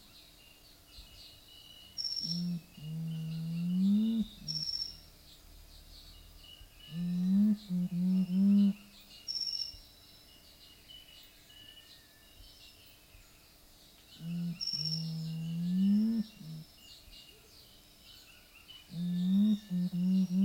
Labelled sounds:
Crestless Curassow (Mitu tomentosum)
- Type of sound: song